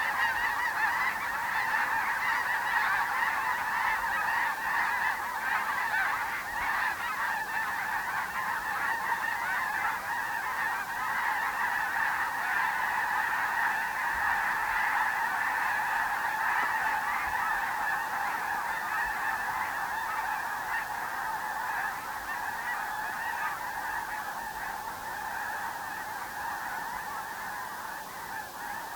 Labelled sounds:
Snow Goose (Anser caerulescens)
- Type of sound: call